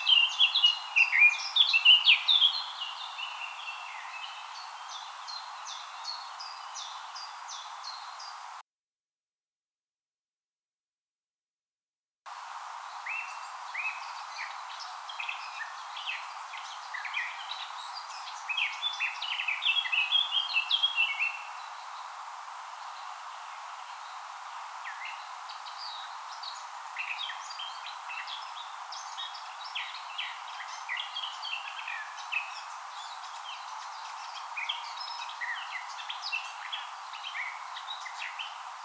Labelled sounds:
Eurasian Blackcap (Sylvia atricapilla)
- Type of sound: song